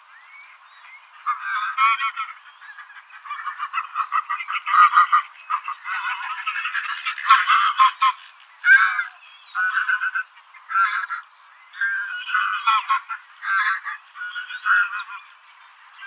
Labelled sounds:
Greylag Goose (Anser anser)
- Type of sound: call
- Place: Grosseto, Provincia di Grosseto, Toscana, Italy
- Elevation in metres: 0
- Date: 2016-01-15 16:00